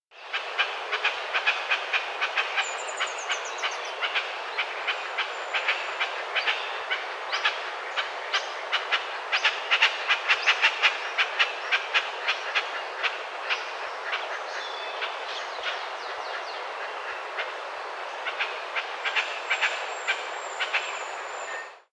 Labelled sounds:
Speckled Chachalaca (Ortalis guttata)
- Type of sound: ID certainty 100%. (Archiv. tape 535 side A track 140 seq. B)
- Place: Villa Rica Coffee plantations, Pasco, Peru
- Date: 2008-08-02 07:15
- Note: ID certainty 100%. (Archiv. tape 535 side A track 140 seq. B)